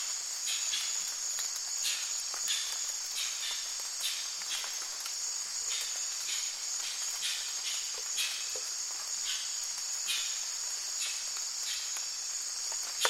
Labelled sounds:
Grey-winged Trumpeter (Psophia crepitans)
- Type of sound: call